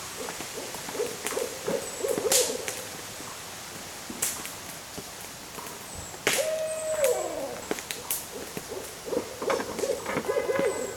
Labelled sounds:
Barred Owl (Strix varia)